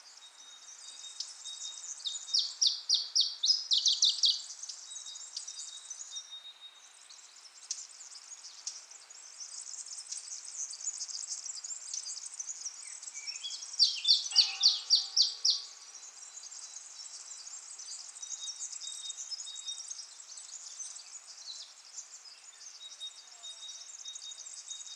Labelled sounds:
Iberian Chiffchaff (Phylloscopus ibericus)
- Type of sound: song
- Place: Estella, Navarra, Spain
- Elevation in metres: 420
- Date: 2018-04-04 15:00